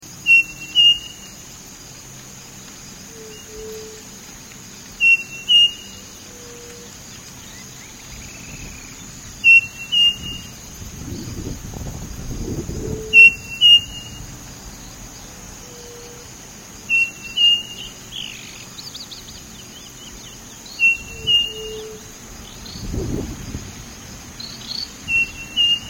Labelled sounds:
Striped Cuckoo (Tapera naevia)
- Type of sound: song
- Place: Near Trinidad, along the road to Santa Cruz, Beni, Bolivia
- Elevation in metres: 125
- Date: 1997-02-18 18:30
- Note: There is an unidentified song at 00:17